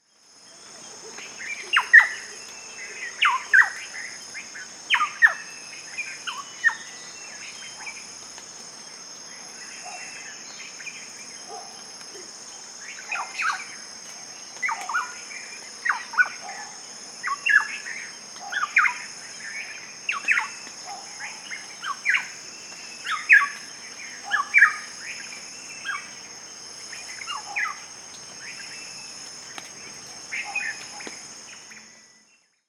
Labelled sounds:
Kikau (Foulehaio procerior)
- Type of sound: song
- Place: Navosa, Nadroga-Navosa, Western Division, Fiji
- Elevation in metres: 120
- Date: 2017-04-28 07:00